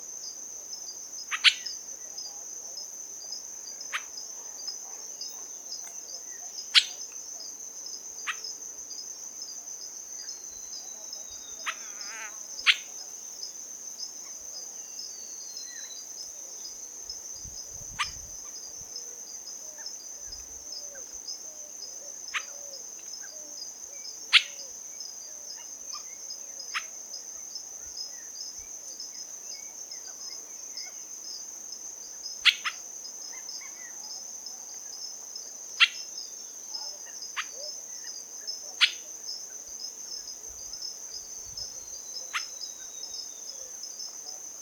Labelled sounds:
Diademed Tanager (Stephanophorus diadematus)
- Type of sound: call
- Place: State Park Serra do Mar (near São Bernardo do Campo), São Bernardo do Campo, São Paulo, Brazil
- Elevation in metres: 750
- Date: 2018-11-14 18:00
- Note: In responde to playback